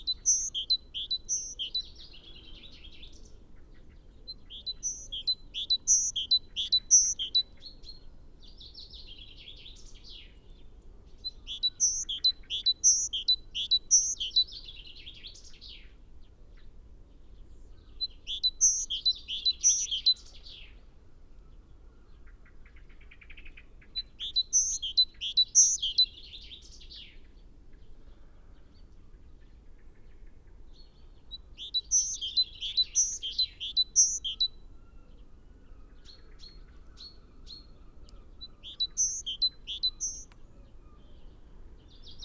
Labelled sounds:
Great Tit (Parus major)